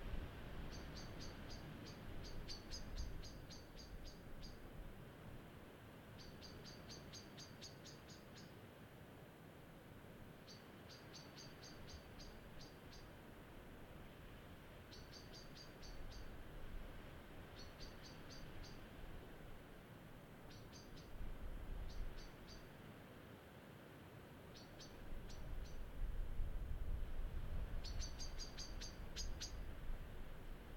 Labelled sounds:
Common Blackbird (Turdus merula)